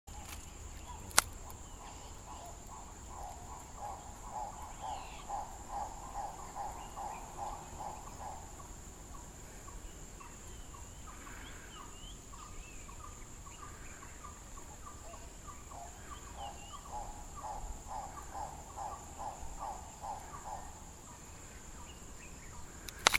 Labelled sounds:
Fischer's Turaco (Tauraco fischeri)
- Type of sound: call, song
- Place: Gede Forest Station, Arabuko-Sokoke Forest, Kenya
- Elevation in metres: 0
- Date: 2007-07-21 11:30
- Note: Apologies for heavy breathing I ran after it before it stopped calling!